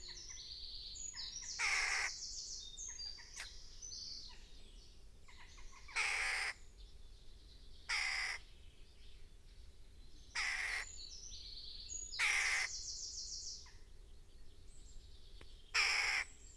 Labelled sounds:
Western Jackdaw (Coloeus monedula)
- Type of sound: call